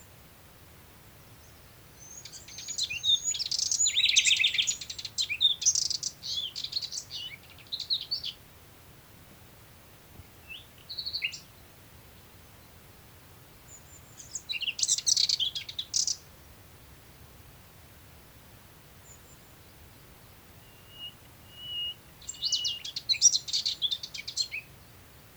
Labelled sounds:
Eastern Subalpine Warbler (Curruca cantillans)